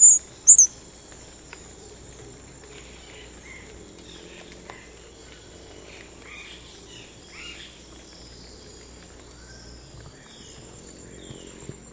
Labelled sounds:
Rufous-tailed Hummingbird (Amazilia tzacatl)
- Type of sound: song